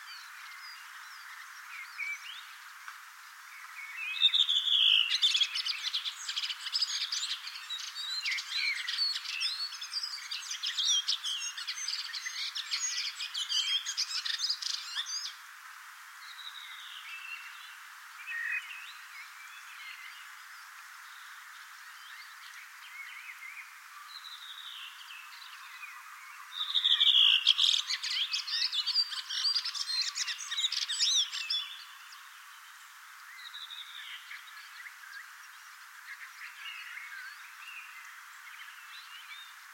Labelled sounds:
Redwing (Turdus iliacus)
- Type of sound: song